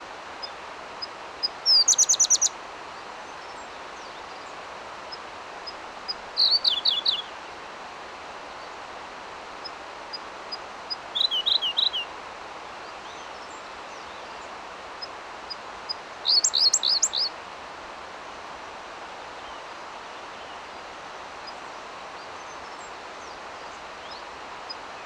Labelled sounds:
Siberian Blue Robin (Larvivora cyane)
- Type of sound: song
- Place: Kabansky District, Buryatiya Republits, Russian Federation
- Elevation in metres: 900
- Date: 2019-06-06 05:30